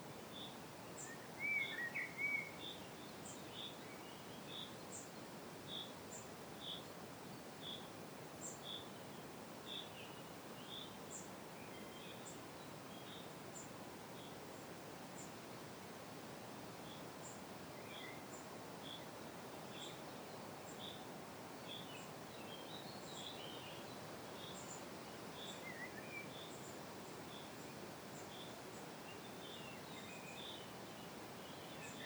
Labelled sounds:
Spotted Flycatcher (Muscicapa striata)